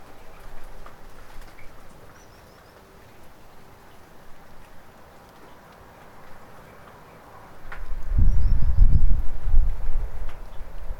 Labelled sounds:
Common Sandpiper (Actitis hypoleucos)
- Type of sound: nocturnal flight call
- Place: Clevedon, North Somerset, England, United Kingdom
- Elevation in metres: 10
- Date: 2020-08-14 03:16